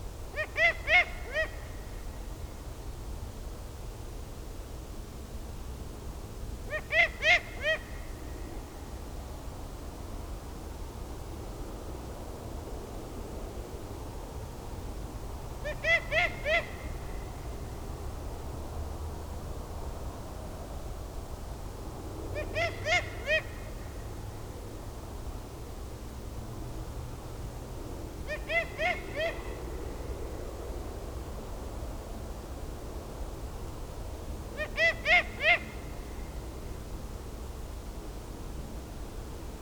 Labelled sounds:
Eurasian Eagle-Owl (Bubo bubo)
- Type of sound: alarm call